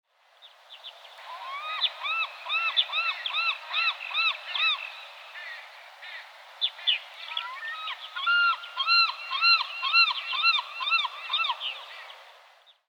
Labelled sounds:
Glaucous-winged Gull (Larus glaucescens)
- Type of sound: call
- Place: Sidney, Capital, British Columbia, Canada
- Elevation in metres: 10
- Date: 2018-07-25 09:30